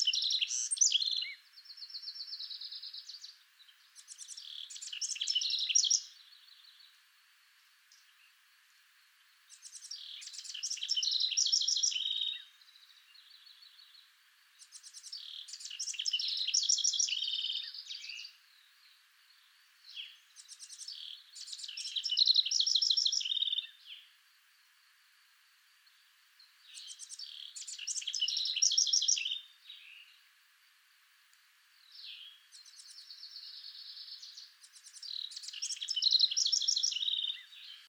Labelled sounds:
House Wren (Troglodytes aedon)
- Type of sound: song